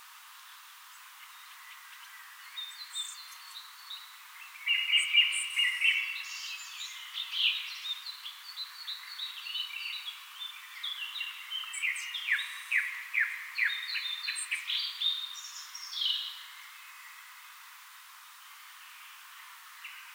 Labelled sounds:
Song Thrush (Turdus philomelos)